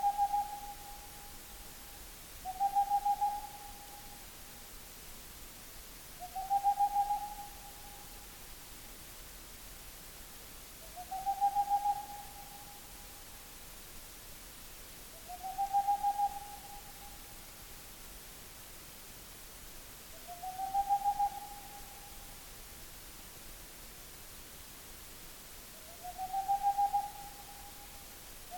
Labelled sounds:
Boreal Owl (Aegolius funereus)
- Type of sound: song